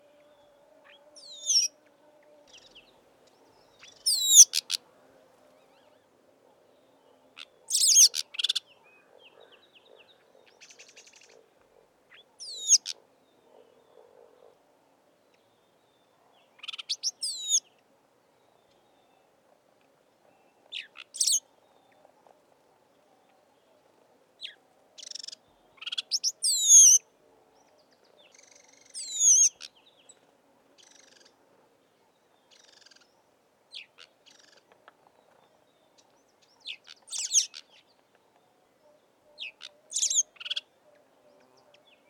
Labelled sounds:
Fiscal Flycatcher (Melaenornis silens)
- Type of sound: song
- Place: Makana Local Municipality, Western District, Eastern Cape, South Africa
- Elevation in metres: 480
- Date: 2021-05-07 11:00